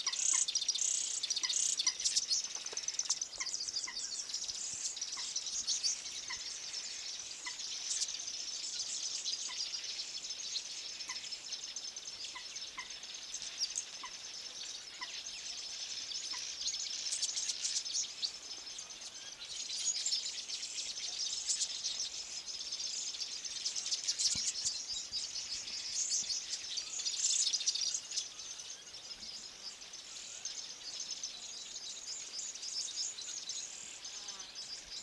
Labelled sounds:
Southern Red Bishop (Euplectes orix)